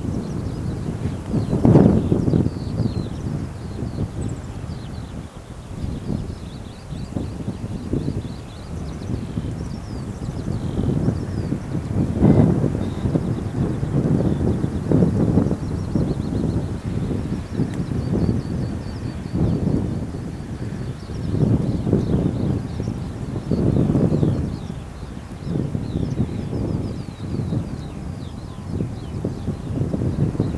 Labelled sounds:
Eurasian Skylark (Alauda arvensis)
- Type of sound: song